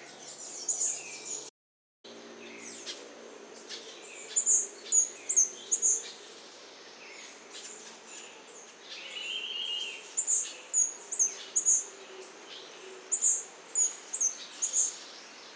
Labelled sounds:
Rufous-tailed Hummingbird (Amazilia tzacatl)
- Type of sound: song